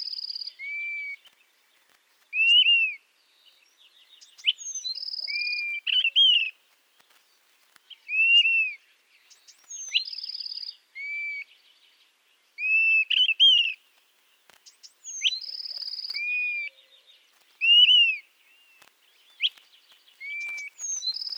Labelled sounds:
Dusky-capped Flycatcher (Myiarchus tuberculifer)
- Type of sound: dawn song